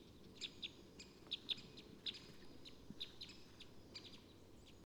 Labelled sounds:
Red Crossbill (Loxia curvirostra)